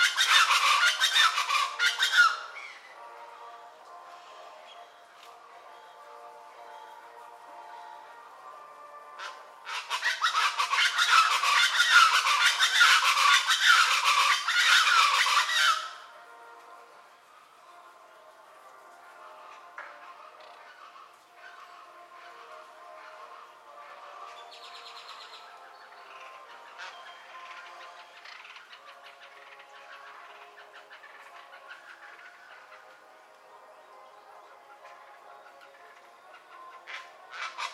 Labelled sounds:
Plain Chachalaca (Ortalis vetula)
- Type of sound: song